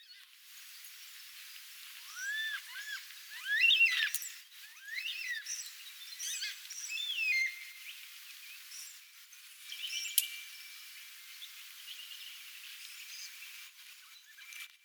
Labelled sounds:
Carnaby's Black Cockatoo (Zanda latirostris)
- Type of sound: call